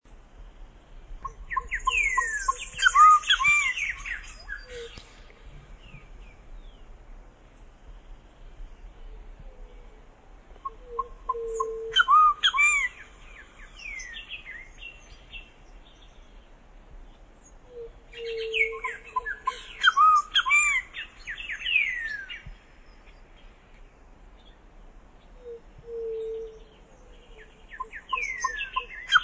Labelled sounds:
Solitary Cacique (Cacicus solitarius)
- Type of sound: song
- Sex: male
- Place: Parque P. Iberá, Mercedes Department, Corrientes, Argentina
- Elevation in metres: 70
- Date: 1999-07-28 09:00
- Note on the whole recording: First part: songs of a male cacique while its female was building a nest. Second part: after playback the male or its female produced two new song types